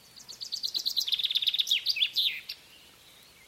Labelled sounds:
Common Chaffinch (Fringilla coelebs)
- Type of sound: song
- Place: Järveküla, Tarvastu Parish, Viljandi County, Estonia
- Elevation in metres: 50
- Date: 2015-04-25 07:00